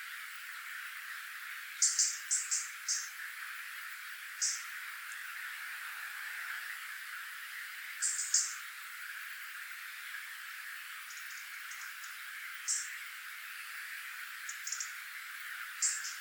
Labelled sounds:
European Robin (Erithacus rubecula)
- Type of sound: call